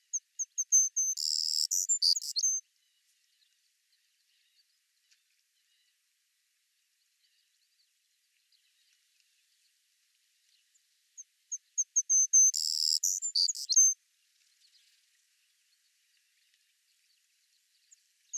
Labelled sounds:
Savannah Sparrow (Passerculus sandwichensis)
- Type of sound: song